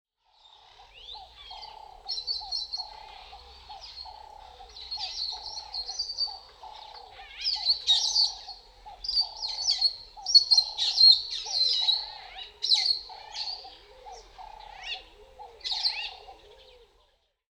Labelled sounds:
Meyer's Parrot (Poicephalus meyeri)
- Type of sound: call
- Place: Limpopo River, Botswana
- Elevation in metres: 550
- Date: 2023-09-05 16:30